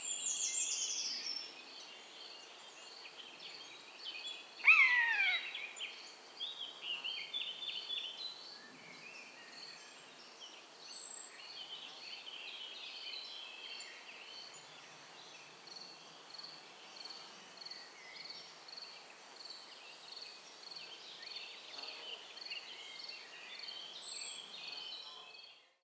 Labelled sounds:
Eurasian Treecreeper (Certhia familiaris)
- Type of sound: song